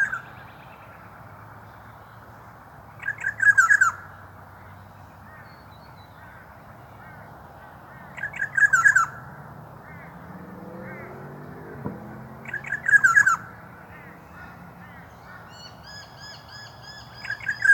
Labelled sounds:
Olive-backed Oriole (Oriolus sagittatus)
- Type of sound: song